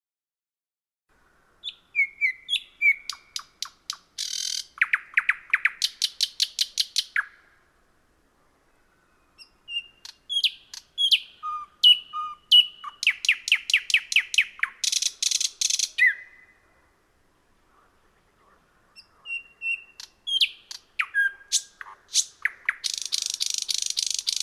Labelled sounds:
Thrush Nightingale (Luscinia luscinia)
- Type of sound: song
- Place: Tula region, Upa river, Russian Federation
- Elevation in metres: 200
- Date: 2008-06-12 00:34